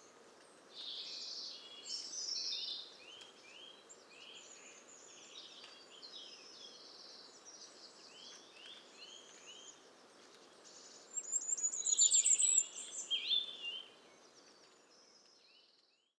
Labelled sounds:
Common Firecrest (Regulus ignicapilla)
- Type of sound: song